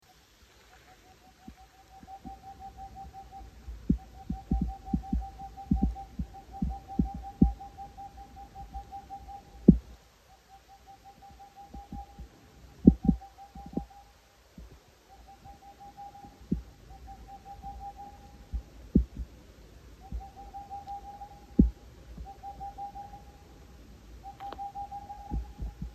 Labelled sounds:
Boreal Owl (Aegolius funereus)
- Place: Styggkärrets Naturreservat, Sweden
- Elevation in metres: 70
- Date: 2022-03-05 18:30